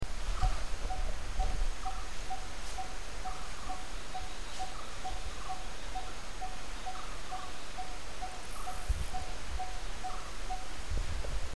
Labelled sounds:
Coppersmith Barbet (Psilopogon haemacephalus)
- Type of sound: song
- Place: Molem National Park, Goa, India
- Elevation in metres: 70
- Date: 2010-01-10 17:00